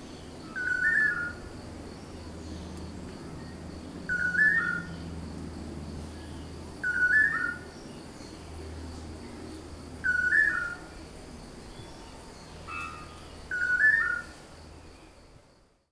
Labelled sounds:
Long-tailed Manakin (Chiroxiphia linearis)
- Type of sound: song